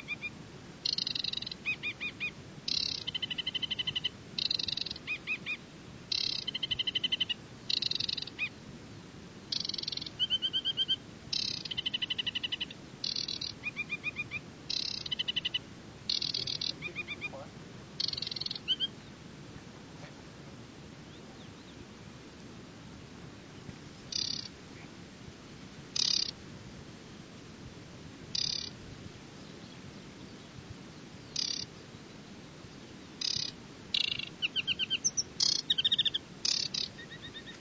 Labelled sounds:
Aquatic Warbler (Acrocephalus paludicola)
- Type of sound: song